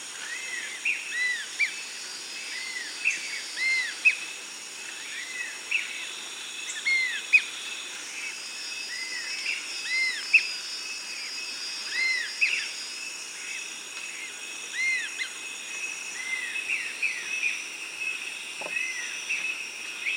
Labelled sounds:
White-rumped Sirystes (Sirystes albocinereus)
- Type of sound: call